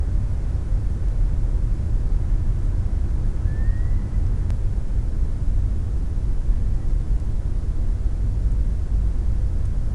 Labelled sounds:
Eurasian Curlew (Numenius arquata)
- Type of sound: nocturnal flight call
- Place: Cimetière du Père Lachaise, France
- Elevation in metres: 90
- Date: 2023-09-23 00:02
- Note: Originally 2 calls spaced 1 minute apart. ID confirmed by Paul Coiffard. 1st for the site and 2nd for Paris